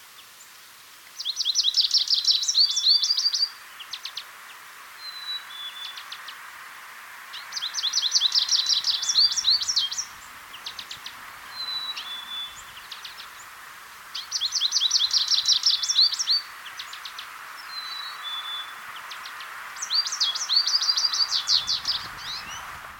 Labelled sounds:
American Goldfinch (Spinus tristis)
- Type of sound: song